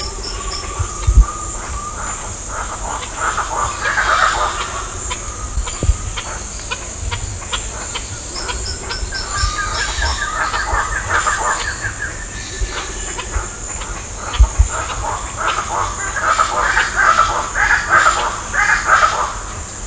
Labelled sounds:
Speckled Chachalaca (Ortalis guttata)
- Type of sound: call
- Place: Cocha Cashu Biological Station, Manu National Park, Peru
- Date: 2001-09-07
- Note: short series. Habitat: Evergreen lowland forest, Flood plain forest. Ref: CC6B110